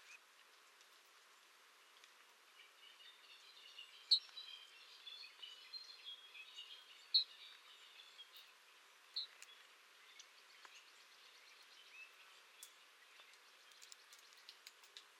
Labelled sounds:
Canyon Wren (Catherpes mexicanus)